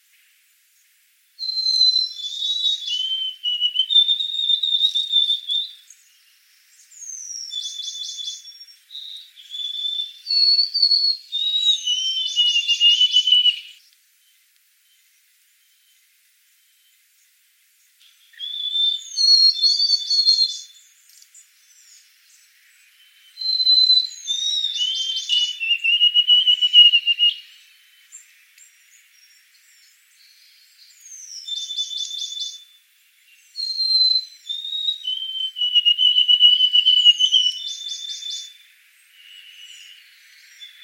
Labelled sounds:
White-throated Sparrow (Zonotrichia albicollis)
- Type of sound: song